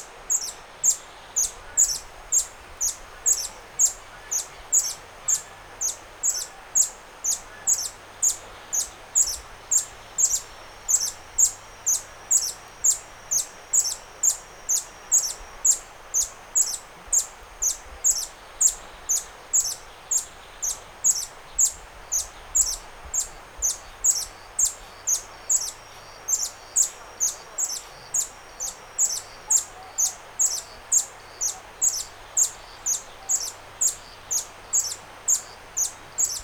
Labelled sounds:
Planalto Hermit (Phaethornis pretrei)
- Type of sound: song